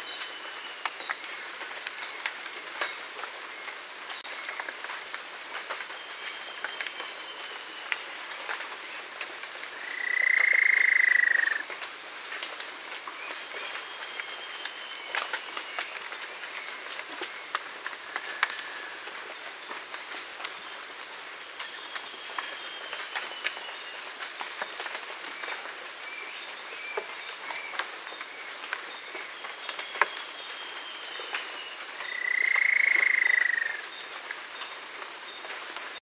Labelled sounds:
Predicted Antwren (Herpsilochmus praedictus)
- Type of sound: song